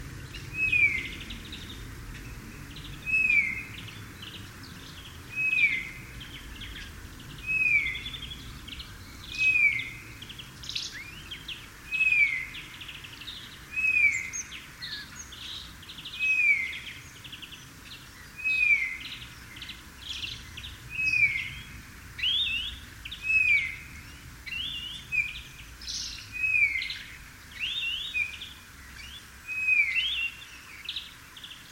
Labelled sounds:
Eurasian Bullfinch (Pyrrhula pyrrhula)
- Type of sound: call, song
- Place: Straumsbukta SNI, Norway
- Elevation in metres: 10
- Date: 2014-03-02 13:30
- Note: H6 and Telinga stereo. Bird sitting in spruce